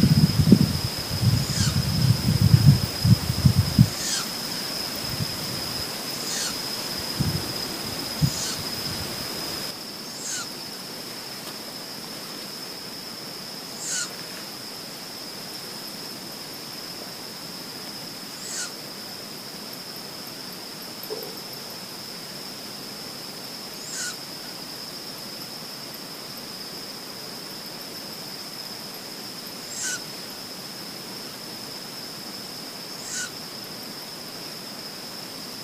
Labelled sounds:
Omani Owl (Strix butleri)
- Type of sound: call